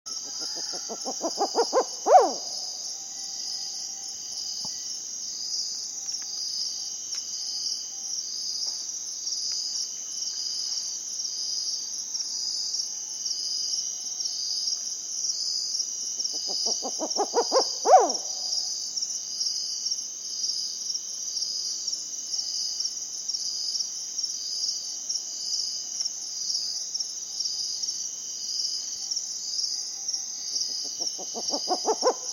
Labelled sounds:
Black-banded Owl (Strix huhula)
- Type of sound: song
- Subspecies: huhula
- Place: Jardim do Mulato, Piauí, Brazil
- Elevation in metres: 160
- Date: 2017-08-06 00:06
- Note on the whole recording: The specimen was recorded during a field work, two adult individuals were visualized. They were in a type of vegetation called babaçual, in the limits of the Caatinga biome